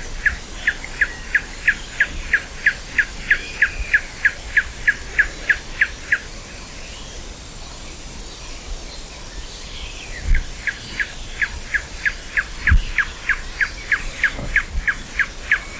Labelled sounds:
Southern White-fringed Antwren (Formicivora grisea)
- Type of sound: call